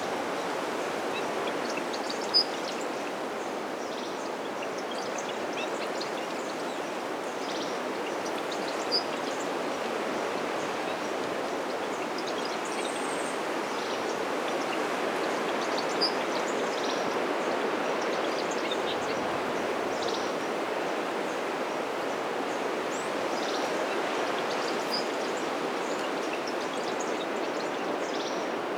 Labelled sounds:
Elegant Euphonia (Chlorophonia elegantissima)
- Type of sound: song
- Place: Reserva Curi-Cancha, Monteverde, Puntarenas, Costa Rica
- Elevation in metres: 1500
- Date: 2024-02-13 07:00